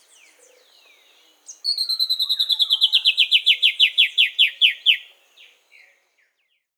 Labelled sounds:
White-bellied Antbird (Myrmeciza longipes)
- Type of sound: song
- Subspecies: boucardi
- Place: Mana Dulce, Cundinamarca, Colombia
- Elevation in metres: 380
- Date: 2020-04-11 08:00